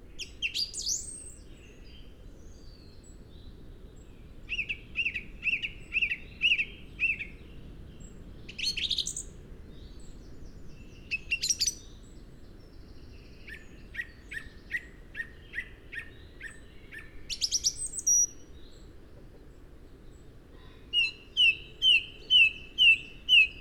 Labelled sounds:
Song Thrush (Turdus philomelos)
- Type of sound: song